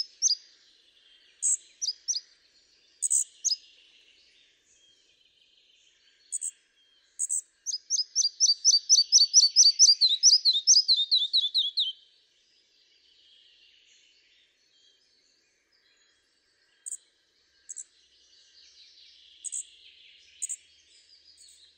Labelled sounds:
Red-breasted Flycatcher (Ficedula parva)
- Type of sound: song